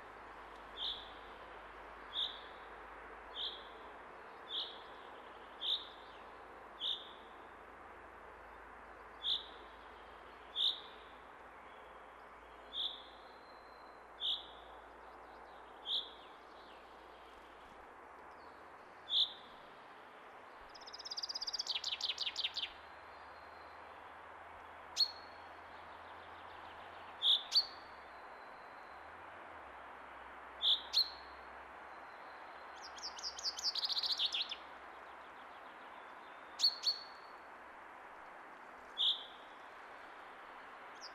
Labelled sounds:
Common Chaffinch (Fringilla coelebs)